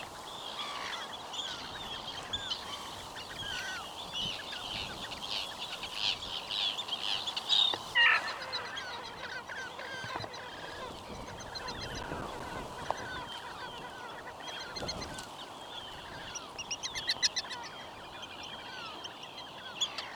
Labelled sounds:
Horned Grebe (Podiceps auritus)
- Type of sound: song